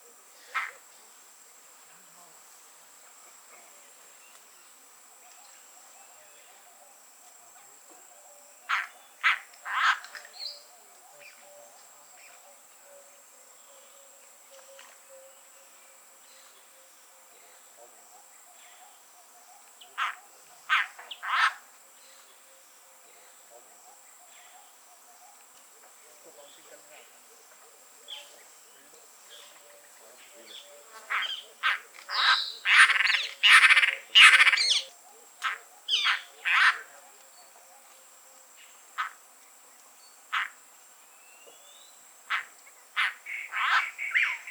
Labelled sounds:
Broad-billed Roller (Eurystomus glaucurus)
- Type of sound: call